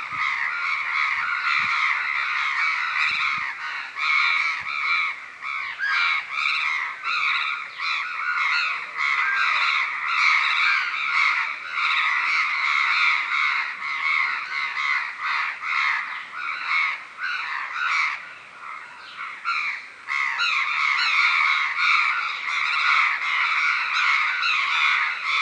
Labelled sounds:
House Crow (Corvus splendens)
- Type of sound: call